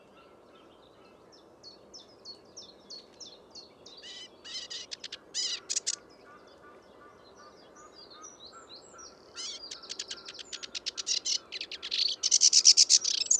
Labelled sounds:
Sedge Warbler (Acrocephalus schoenobaenus)
- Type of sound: song